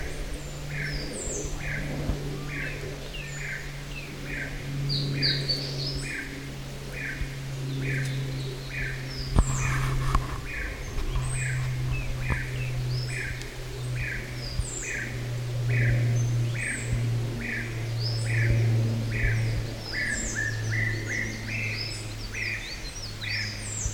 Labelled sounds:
Tawny-breasted Tinamou (Nothocercus julius)
- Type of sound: song
- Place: Reserva Mirador El Roble--Cebadero de Grallarias, Riosucio, Caldas, Colombia
- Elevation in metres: 2800
- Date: 2019-12-29 08:30